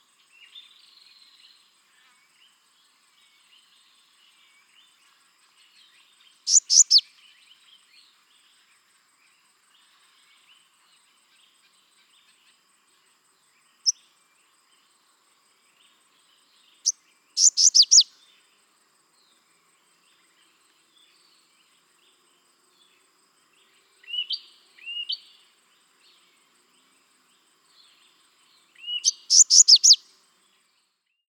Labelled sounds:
Olive-backed Sunbird (Cinnyris jugularis)
- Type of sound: song